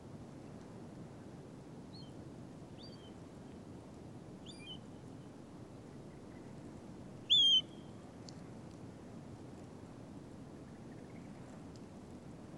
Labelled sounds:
Grey Plover (Pluvialis squatarola)
- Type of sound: nocturnal flight call, screech
- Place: Ballyvoge, Cork, County Cork, Ireland
- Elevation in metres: 50
- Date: 2022-03-01 03:00